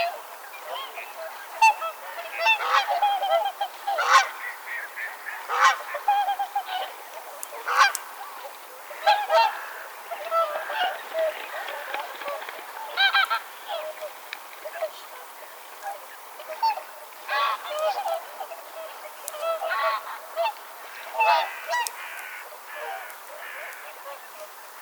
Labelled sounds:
Whooper Swan (Cygnus cygnus)